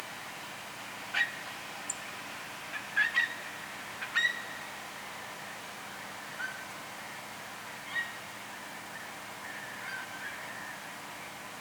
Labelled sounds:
Eurasian Curlew (Numenius arquata)
- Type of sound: nocturnal flight call
- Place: Skanörs södra stadspark, Vellinge Municipality, Skåne län, Sweden
- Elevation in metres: 0
- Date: 2021-04-20 03:01